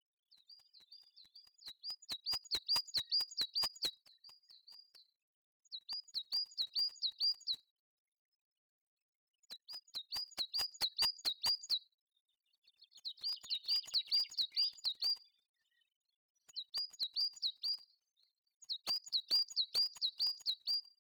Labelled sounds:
Coal Tit (Periparus ater)
- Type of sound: song